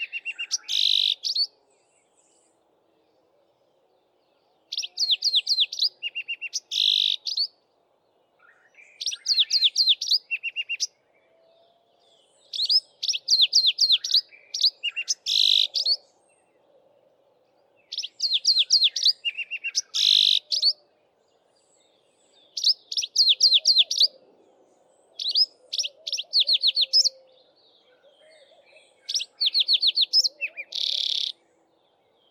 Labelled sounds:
Streaky-headed Seedeater (Crithagra gularis)
- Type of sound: dawn song